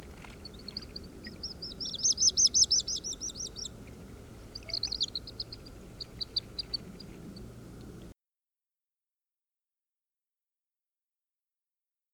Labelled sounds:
Little Stint (Calidris minuta)
- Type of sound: flight call
- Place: Hyères, Var, Provence-Alpes-Côte d'Azur, France
- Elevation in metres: 0
- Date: 2018-02-04 12:00